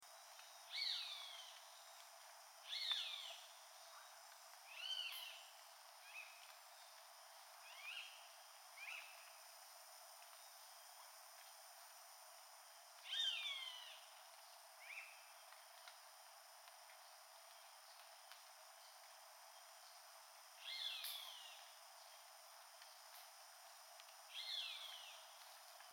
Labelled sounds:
Roadside Hawk (Rupornis magnirostris)
- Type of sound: aberrant, call
- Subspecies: griseocauda
- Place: La Esmeralda, Santa María Chimalapa, Oaxaca, Mexico
- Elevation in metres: 120
- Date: 2021-12-19 07:00